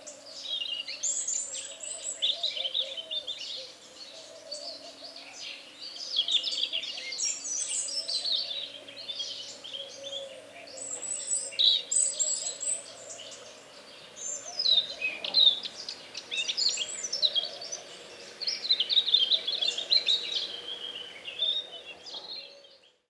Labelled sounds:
European Robin (Erithacus rubecula)
- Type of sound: song